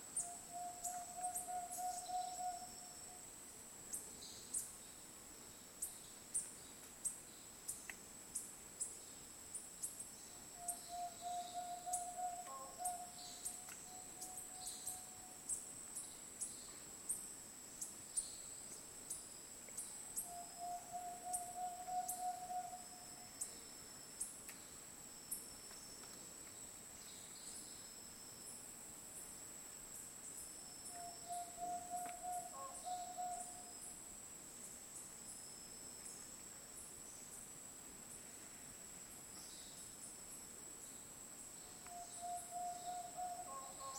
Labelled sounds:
Thrush-like Antpitta (Myrmothera campanisona)
- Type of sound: song